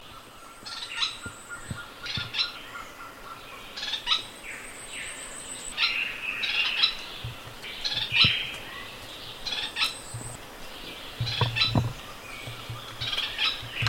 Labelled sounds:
Rufous-capped Spinetail (Synallaxis ruficapilla)
- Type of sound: song
- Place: Reserva Biológica do Aguaí, Nova Veneza, Santa Catarina, Santa Catarina, Brazil
- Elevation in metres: 320
- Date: 2013-11-17 14:30